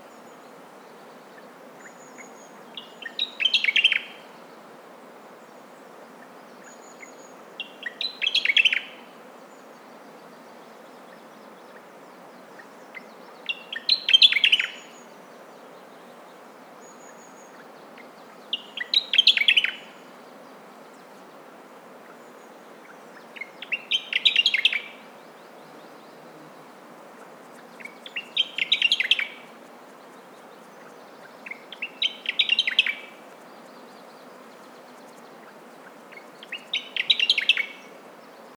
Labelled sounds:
Gray's Grasshopper Warbler (Helopsaltes fasciolatus)
- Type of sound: song